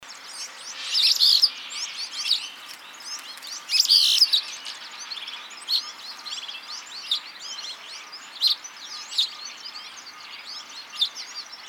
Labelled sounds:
Brimstone Canary (Crithagra sulphurata)
- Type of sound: call, song
- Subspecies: sulphurata
- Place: Kirstenbosch Botanical Garden, Cape Town, Western Cape, South Africa
- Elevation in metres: 130
- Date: 2019-10-17 07:24